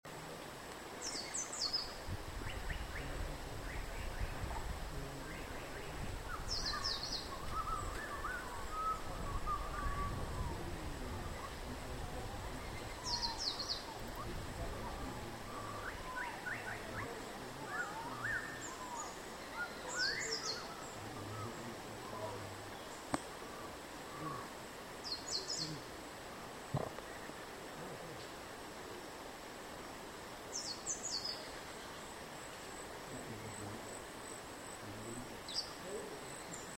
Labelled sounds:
Mountain Myzomela (Myzomela adolphinae)
- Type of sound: song
- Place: Varirata National Park, Central Province, Papua New Guinea
- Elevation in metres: 850
- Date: 2013-07-29 13:00